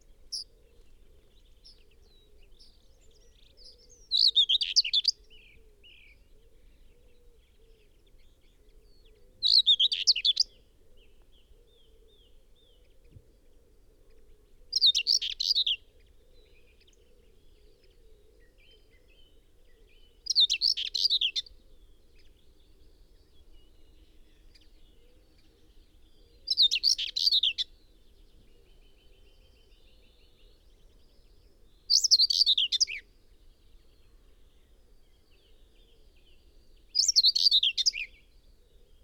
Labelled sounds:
Common Whitethroat (Curruca communis)
- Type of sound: song